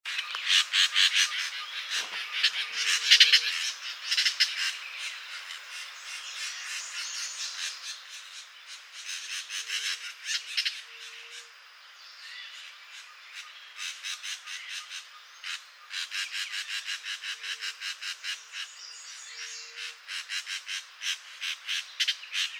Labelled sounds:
Red-throated Ant Tanager (Habia fuscicauda)
- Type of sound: call
- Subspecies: salvini
- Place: Paval, Chiapas, Mexico
- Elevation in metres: 500
- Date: 2015-03-29 07:37